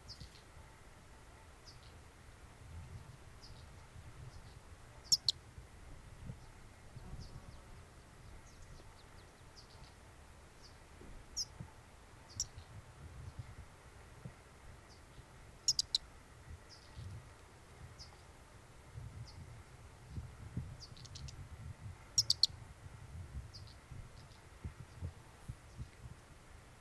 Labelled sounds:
Güldenstädt's Redstart (Phoenicurus erythrogastrus)
- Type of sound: call